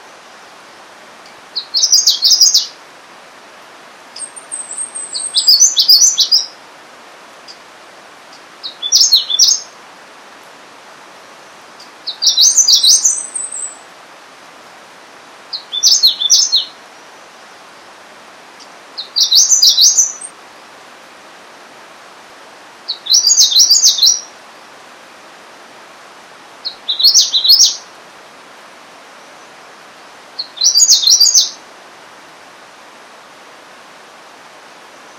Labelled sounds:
Alström's Warbler (Phylloscopus soror)
- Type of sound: song
- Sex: male
- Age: adult
- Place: Tang Jia He Nature Reserve, Sichuan, China
- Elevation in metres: 2500
- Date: 2016-05-21 07:00